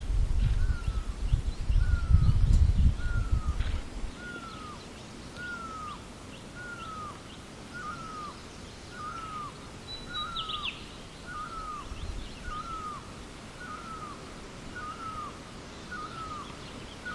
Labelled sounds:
Great Barbet (Psilopogon virens)
- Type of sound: song, full song
- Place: Sapa Botanical Gardens, Vietnam
- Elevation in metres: 1600
- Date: 2009-04-06 08:00